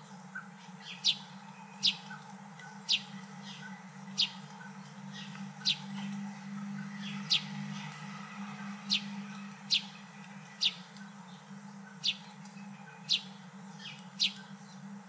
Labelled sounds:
Eurasian Tree Sparrow (Passer montanus)